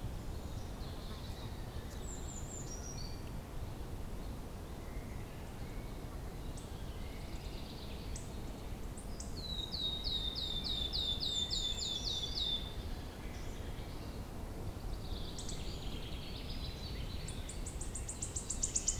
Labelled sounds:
Wood Warbler (Phylloscopus sibilatrix)
- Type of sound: song